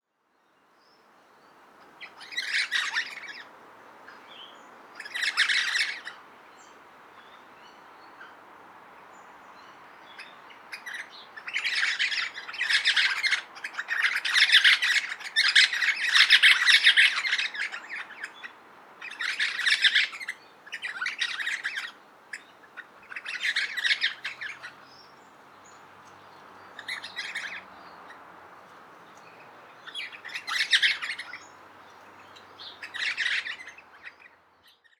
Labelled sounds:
Crimson Rosella (Platycercus elegans)
- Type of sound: call
- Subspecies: subadelaidae
- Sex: female, male
- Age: adult
- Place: Littlehampton, District Council of Mount Barker, South Australia, Australia
- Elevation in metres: 360
- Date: 2021-07-23 13:03
- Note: 2 Pairs (4 individuals) chattering and moving tail from left to right in full body swing, perhaps territorial. 1 female had been exploring possible nest site, before hightened noise during confrontation. High Pass Filter 250Hz 12dB, Normalise -3.0dB, Noise Reduction 250Hz 12dB